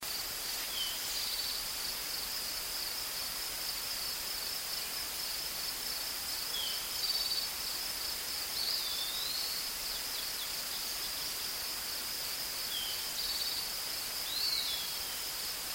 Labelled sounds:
Eastern Towhee (Pipilo erythrophthalmus)
- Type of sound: song
- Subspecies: erythrophthalmus
- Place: Jane E. Lytle Arboretum (Croton Arboretum), Croton, New York, United States
- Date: 2015-06-13 20:00